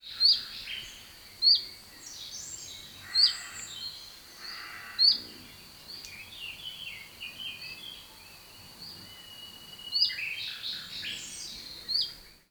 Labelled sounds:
Common Chiffchaff (Phylloscopus collybita)
- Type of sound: sweeoo call
- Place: Gaillac, Tarn, Occitanie, France
- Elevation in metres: 240
- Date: 2017-05-30 21:00
- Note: Same bird as XC393247 and XC393248. High-pass filtered (1000HZ, 6dB)